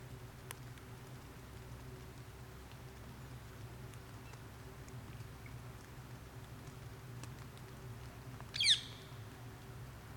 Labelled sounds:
Rose-ringed Parakeet (Psittacula krameri)
- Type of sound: alarm call, call, flight call
- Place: Gmina Nysa (near Nysa), Powiat nyski, Opolskie, Poland
- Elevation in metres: 190
- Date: 2022-11-26 11:10